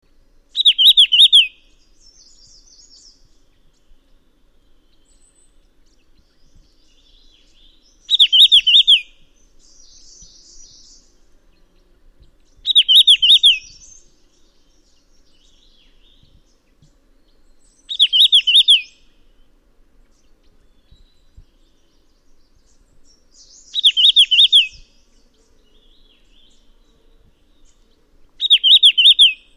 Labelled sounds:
Tawny-breasted Wren-Babbler (Spelaeornis longicaudatus)
- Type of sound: song
- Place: Shillong, Meghalaya, India
- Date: 2006-02-22